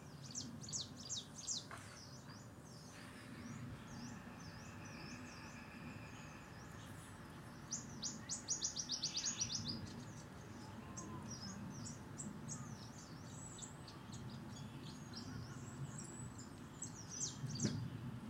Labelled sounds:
Chinese Leaf Warbler (Phylloscopus yunnanensis)
- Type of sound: song
- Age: adult
- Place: 昆明动物博物馆, Kunming, Yunnan, China
- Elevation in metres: 1900
- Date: 2023-04-14 07:39
- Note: A pair was seen in the garden, but they were identified by the song